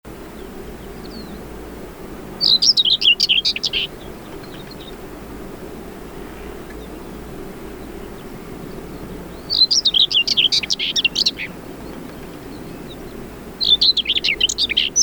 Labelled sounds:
Common Whitethroat (Curruca communis)
- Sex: male
- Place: Soutelo de Aguiar, Vila Pouca de Aguiar Municipality, Vila Real, Portugal
- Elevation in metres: 850
- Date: 2016-06-10 12:00